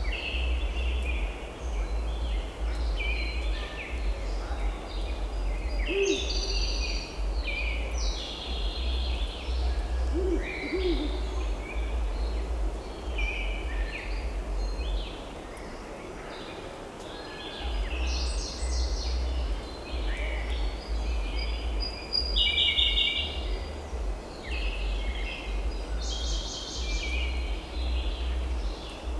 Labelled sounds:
Ural Owl (Strix uralensis)